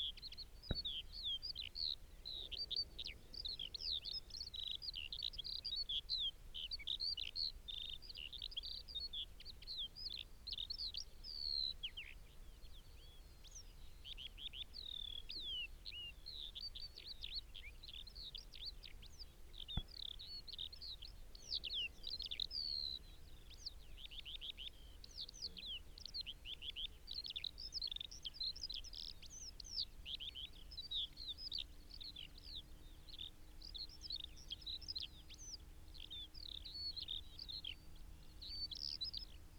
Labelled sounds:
Eurasian Skylark (Alauda arvensis)
- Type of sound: song